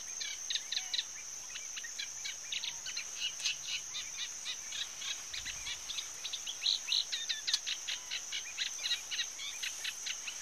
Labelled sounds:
Eurasian Reed Warbler (Acrocephalus scirpaceus)